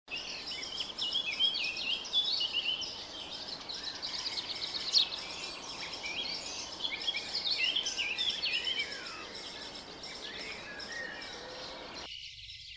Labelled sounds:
Eurasian Blackcap (Sylvia atricapilla)
- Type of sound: song
- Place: Gedser, Danmarksgade, Denmark
- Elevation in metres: 8
- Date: 2017-05-21 05:56
- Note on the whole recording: Low frequency cut away due to noise using Audition, however only used in two sections (comes out as gaps on the sonogram)